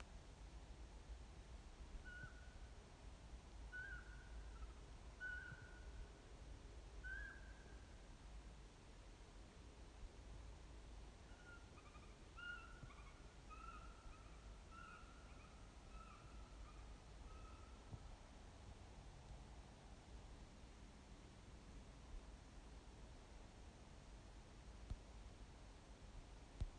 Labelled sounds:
Eurasian Pygmy Owl (Glaucidium passerinum)
- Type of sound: song